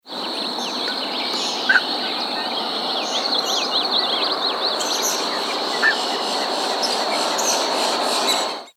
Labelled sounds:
Yellow-crowned Night Heron (Nyctanassa violacea)
- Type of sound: flight call
- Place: Pintail Loop, Cameron Prairie NWR, Cameron Parish, LA, United States
- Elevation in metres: 0
- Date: 2017-04-13 06:30
- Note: Natural vocalizations from two birds flying over in freshwater marsh at dawn